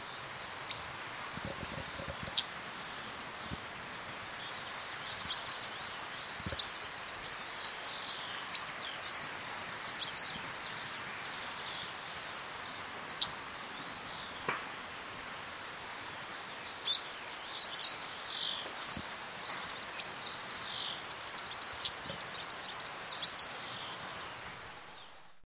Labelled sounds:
Western Yellow Wagtail (Motacilla flava)
- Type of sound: alarm call